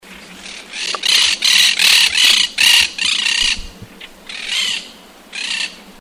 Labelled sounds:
Monk Parakeet (Myiopsitta monachus)
- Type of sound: call
- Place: Ijuí, Rio Grande do Sul, Brazil
- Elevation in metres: 320
- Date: 2011-03-29 11:00